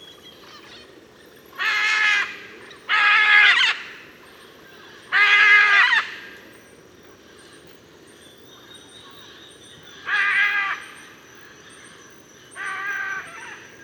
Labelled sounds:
Scarlet Macaw (Ara macao)
- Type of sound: flight call
- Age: adult
- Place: Parque Nacional da Amazonia, Itaituba, State of Pará, Brazil
- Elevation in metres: 100
- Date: 2023-06-17 07:30